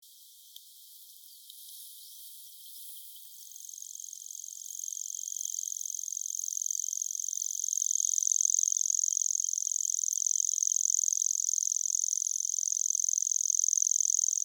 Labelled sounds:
Common Grasshopper Warbler (Locustella naevia)
- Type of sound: song
- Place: Menzelinsk, Menzelinskiy rayon, Respublika Tatarstan, Russian Federation
- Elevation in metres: 60
- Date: 2016-05-08 03:00